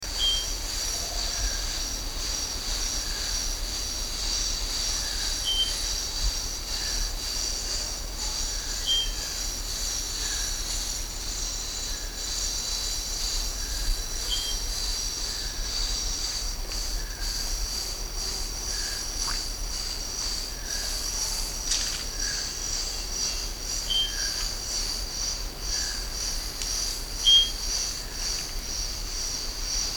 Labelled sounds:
Fiery-capped Manakin (Machaeropterus pyrocephalus)
- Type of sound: call
- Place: Madre de Dios; Manu, near Pantiacolla Lodge, Peru
- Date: 2003-10-03
- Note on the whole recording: Previously published on AVoCet as AV10366. Certainty: 100%. ID determined by: seen. GPS: xeno-canto. could be song